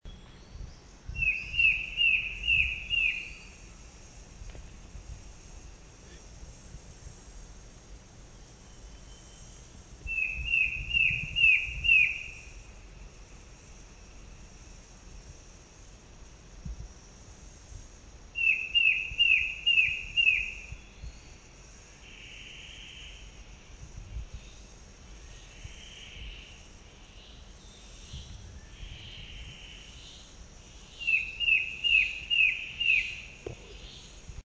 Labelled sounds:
Black-headed Antbird (Percnostola rufifrons)
- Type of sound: song
- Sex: male
- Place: km 11 Balbina rd, Comunidad Uniao, Brazil
- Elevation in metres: 140
- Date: 2002-08-28 08:00
- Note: Songs of a male antbird slowly moving on low branches